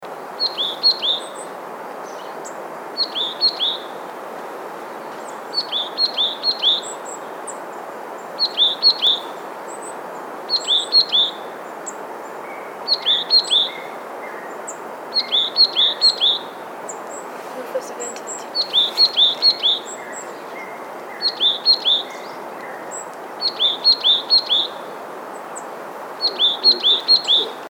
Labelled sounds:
Rufous-vented Tit (Periparus rubidiventris)
- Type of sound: song
- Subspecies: whistleri
- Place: below Mengbishan, Sichuan, China
- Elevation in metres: 4100
- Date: 2013-06-01 12:13